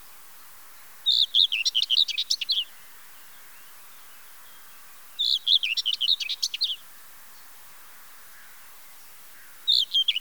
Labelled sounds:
Common Whitethroat (Curruca communis)
- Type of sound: song
- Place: Kiesgrube Thaining (near Vilgertshofen), Landsberg/Lech, Oberbayern, Bayern, Germany
- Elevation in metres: 700
- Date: 2016-05-10 07:29
- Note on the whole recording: this bird couldn't stop singing while I watched the ground. For me the numerous variations of its phrases are very interesting. Whithethroats are rare in our area, I heard this species first time this year, may be its was passing through. Same bird as in XC327196, XC327197, XC316100, XC316103, XC316107, XC316132